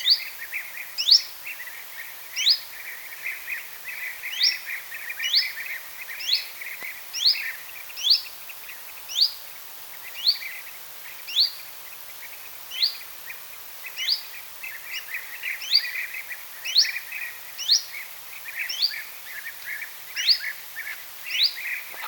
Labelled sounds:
Common Chiffchaff (Phylloscopus collybita)
- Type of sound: call